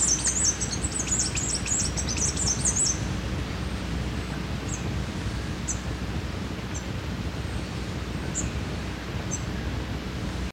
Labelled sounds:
Blue-capped Tanager (Sporathraupis cyanocephala)
- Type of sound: song